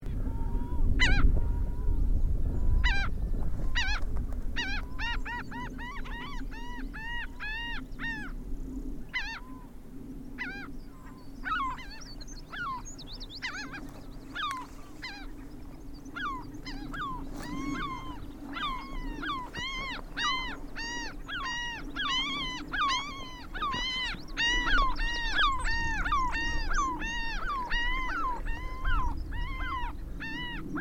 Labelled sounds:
Laughing Gull (Leucophaeus atricilla)
- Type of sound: call, flight call
- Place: Gugh, Isles of Scilly, England, United Kingdom
- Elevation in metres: 10
- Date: 2023-05-14 11:00
- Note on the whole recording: See comments for XC801135